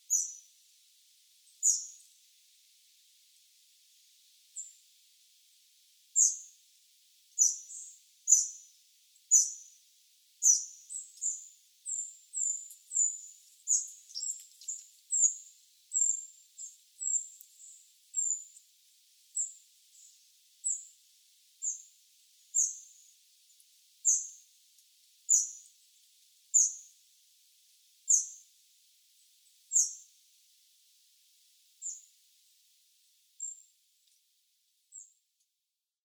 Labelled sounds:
Eurasian Wren (Troglodytes troglodytes)
- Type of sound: begging call